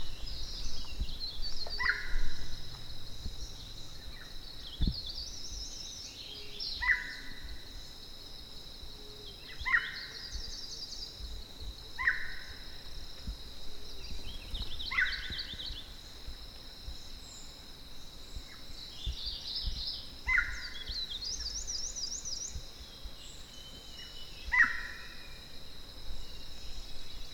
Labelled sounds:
Seram Friarbird (Philemon subcorniculatus)
- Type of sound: call
- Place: Masohi-Wahi Hwy., descent towards Wahai, Indonesia
- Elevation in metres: 850
- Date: 2013-02-14 08:30